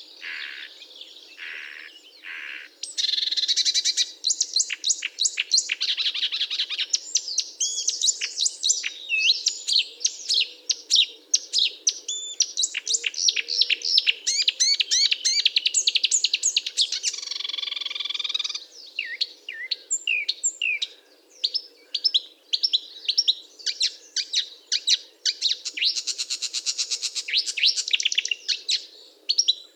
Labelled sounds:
Marsh Warbler (Acrocephalus palustris)
- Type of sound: song